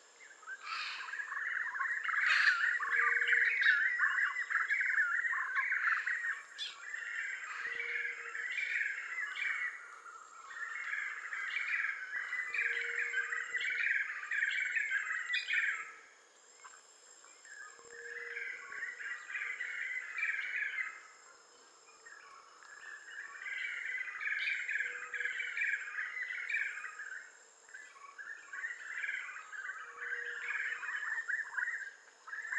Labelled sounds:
Black-fronted Nunbird (Monasa nigrifrons)